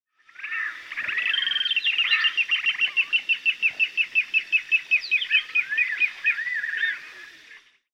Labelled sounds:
African Rail (Rallus caerulescens)
- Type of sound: song
- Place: Kasanka National Park, Northern Province, Zambia
- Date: 2016-09-22 05:00